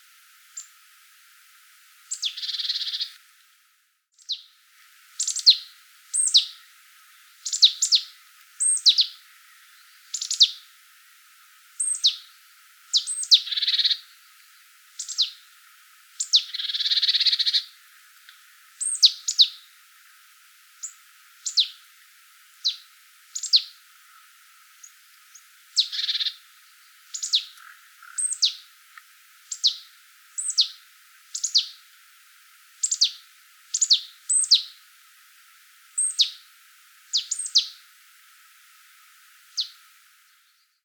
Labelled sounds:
Marsh Tit (Poecile palustris)
- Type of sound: call